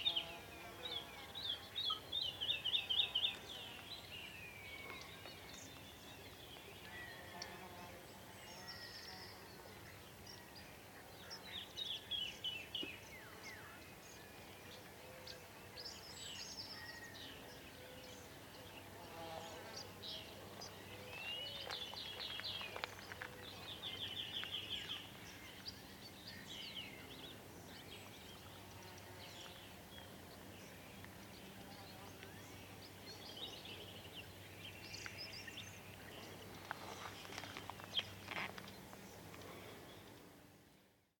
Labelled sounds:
Woodlark (Lullula arborea)
- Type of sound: song